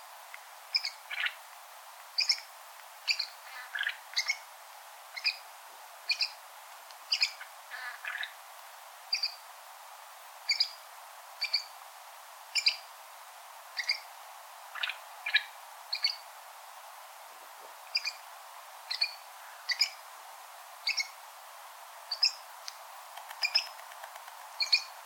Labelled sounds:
Great Grey Shrike (Lanius excubitor)
- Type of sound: song